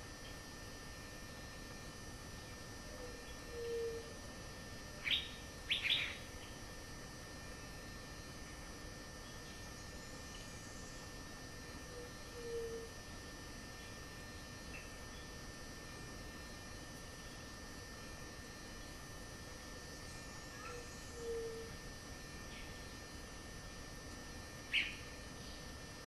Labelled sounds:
Olivaceous Elaenia (Elaenia mesoleuca)
- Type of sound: song